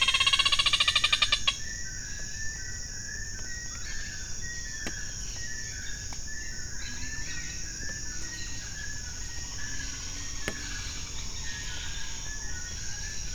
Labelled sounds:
Peruvian Recurvebill (Syndactyla ucayalae)
- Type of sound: song